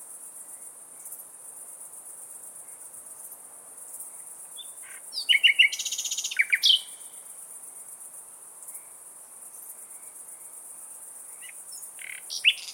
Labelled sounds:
Common Nightingale (Luscinia megarhynchos)
- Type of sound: song